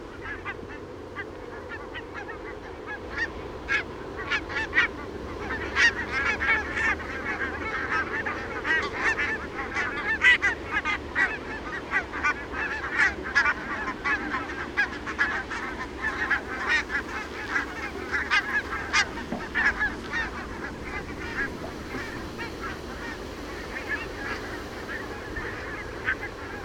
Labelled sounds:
Barnacle Goose (Branta leucopsis)
- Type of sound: flight call
- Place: Getteröns Naturcenter, Varberg Halland, Sweden
- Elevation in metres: 0
- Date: 2023-09-05 07:00